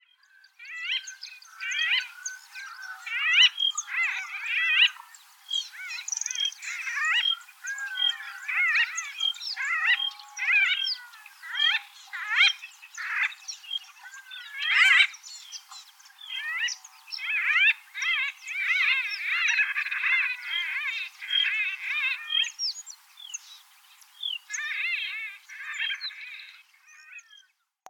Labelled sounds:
White-fronted Bee-eater (Merops bullockoides)
- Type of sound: flight call
- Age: adult
- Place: Moqhaka Local Municipality, Northern Free State, Free State, South Africa
- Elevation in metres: 1300
- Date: 2021-03-20 06:30
- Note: Hawking insects next to gravel road above thotn trees